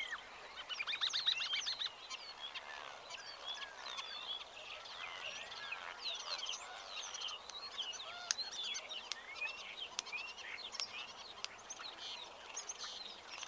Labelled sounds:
Spotless Starling (Sturnus unicolor)
- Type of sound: song